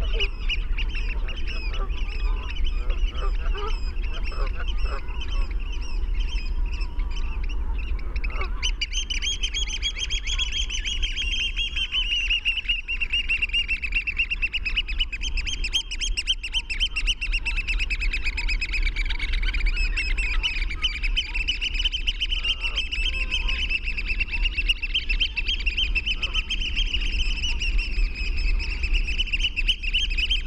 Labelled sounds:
Canada Goose (Branta canadensis)
- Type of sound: call